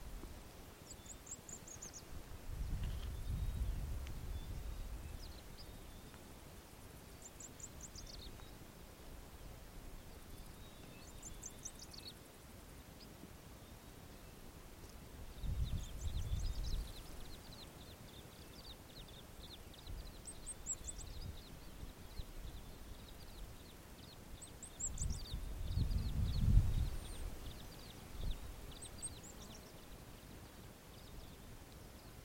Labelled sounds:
Pink-breasted Lark (Calendulauda poecilosterna)
- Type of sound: song
- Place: Buffalo Springs and Samburu Reserves, Isiolo, Kenya
- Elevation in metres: 850
- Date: 2015-04-05 11:00